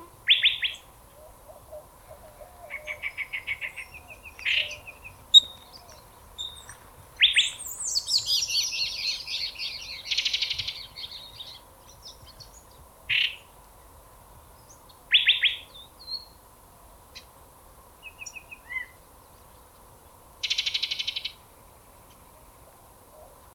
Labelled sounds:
Yellow-breasted Chat (Icteria virens)